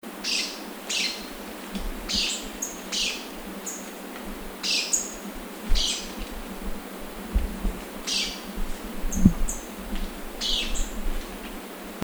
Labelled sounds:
Black-capped Foliage-gleaner (Philydor atricapillus)
- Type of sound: call
- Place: Sítio da Mara, São Paulo, Brazil
- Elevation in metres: 850
- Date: 2012-07-19 11:00